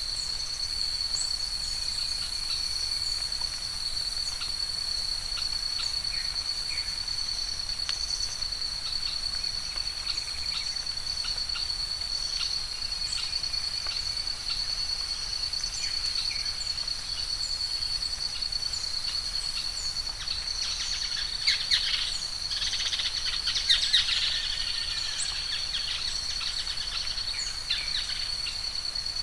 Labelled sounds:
Striated Softtail (Thripophaga macroura)
- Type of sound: duet